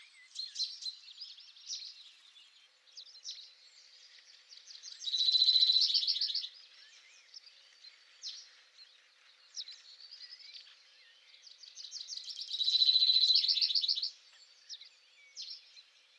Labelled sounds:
Cirl Bunting (Emberiza cirlus)
- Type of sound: song